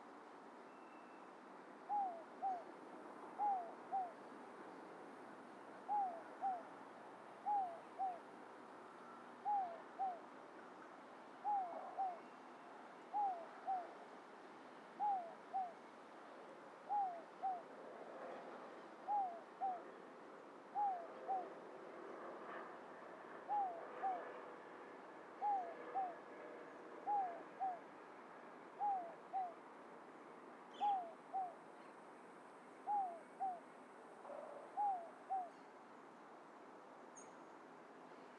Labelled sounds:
Inca Dove (Columbina inca)
- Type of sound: song